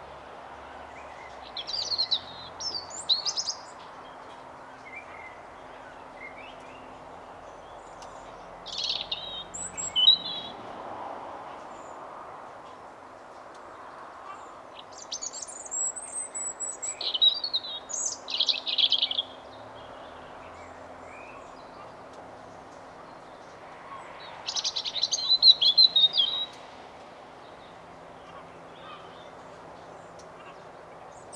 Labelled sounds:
European Robin (Erithacus rubecula)
- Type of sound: song